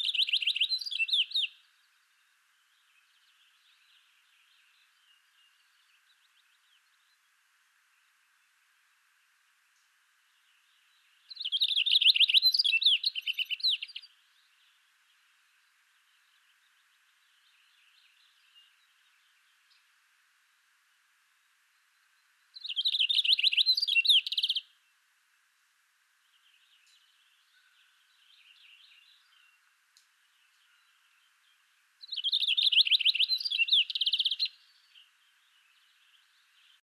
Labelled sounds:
Cassin's Finch (Haemorhous cassinii)